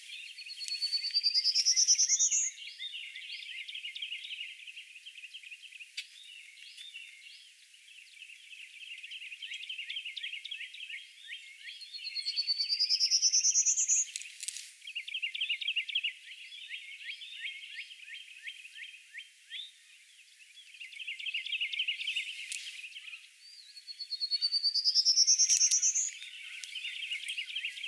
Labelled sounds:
Prairie Warbler (Setophaga discolor)
- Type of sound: song
- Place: Maryland (near Berlin), Worcester County, Maryland, United States
- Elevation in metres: 0
- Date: 2022-04-21 07:00